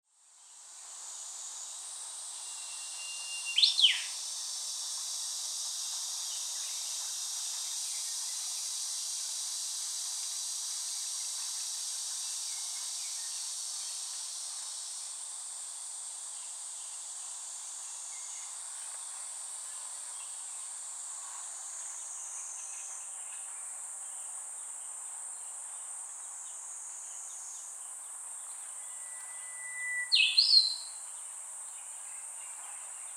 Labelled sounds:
Brown-flanked Bush Warbler (Horornis fortipes)
- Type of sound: song
- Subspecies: davidianus
- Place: Tianma Mountain, Shanghai, China
- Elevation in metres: 0
- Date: 2020-06-26 15:30